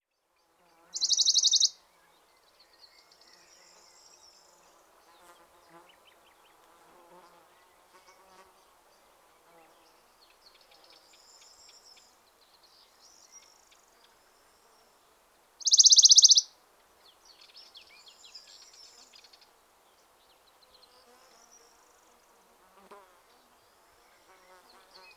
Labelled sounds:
Western Bonelli's Warbler (Phylloscopus bonelli)
- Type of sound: song
- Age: adult
- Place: Tierra de Alba (near Olmillos de Castro), Zamora, Castile and León, Spain
- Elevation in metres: 800
- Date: 2023-06-08 18:00